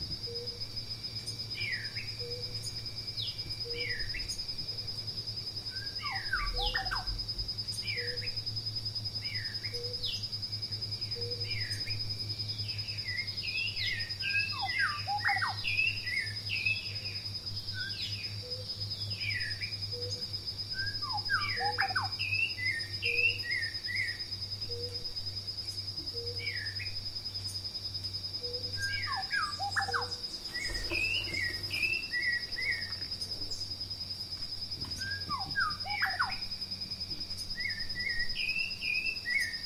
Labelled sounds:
Black-bellied Wren (Pheugopedius fasciatoventris)